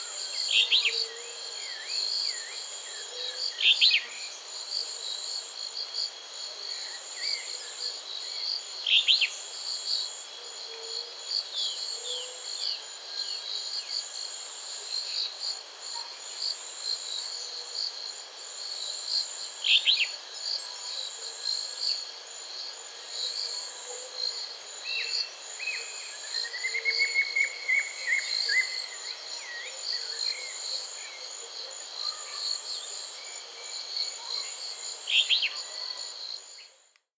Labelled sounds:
Alder Flycatcher (Empidonax alnorum)
- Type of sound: song
- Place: Mana Dulce, Cundinamarca, Colombia
- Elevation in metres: 380
- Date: 2020-04-04 17:30
- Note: same ind. as XC541879